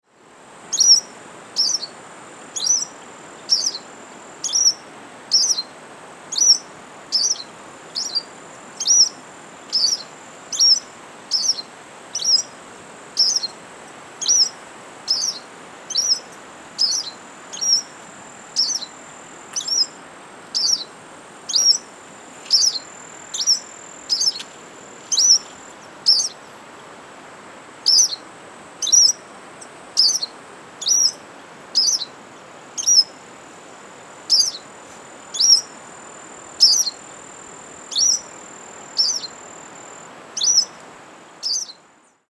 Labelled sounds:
Tepui Wren (Troglodytes rufulus)
- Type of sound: song
- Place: cerro roraima base camp, Bolivar, Venezuela
- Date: 2010-11-22